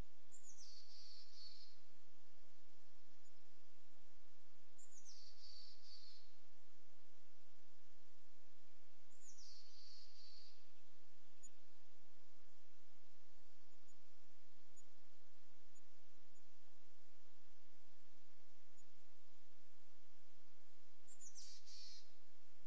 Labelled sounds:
Boreal Chickadee (Poecile hudsonicus)
- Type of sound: call